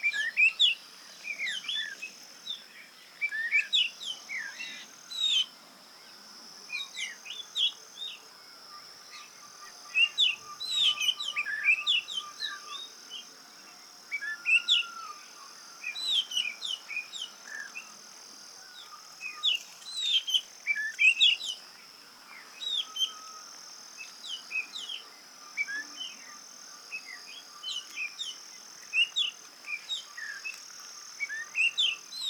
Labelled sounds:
Rufous-necked Laughingthrush (Pterorhinus ruficollis)